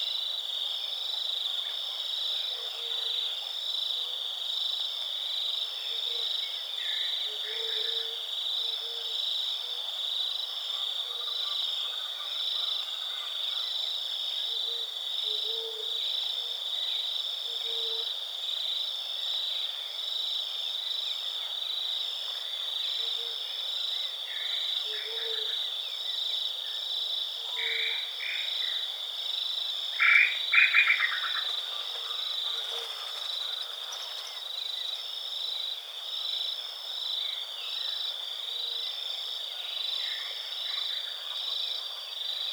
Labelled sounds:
Tataupa Tinamou (Crypturellus tataupa)
- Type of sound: song